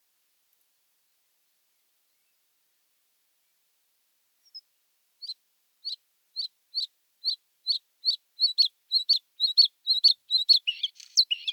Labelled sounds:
Bluethroat (Luscinia svecica)
- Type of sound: song
- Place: Hasnon, Nord, Hauts-de-France, France
- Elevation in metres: 20
- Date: 2020-04-15 11:00